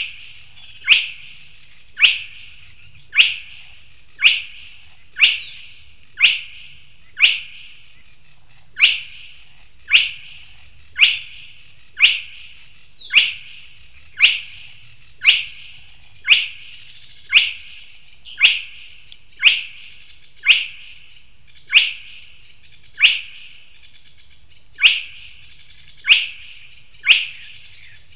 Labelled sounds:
Spotted Crake (Porzana porzana)
- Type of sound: song